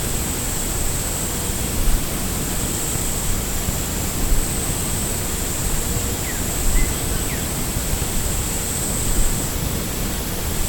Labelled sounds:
Olivaceous Saltator (Saltator olivascens)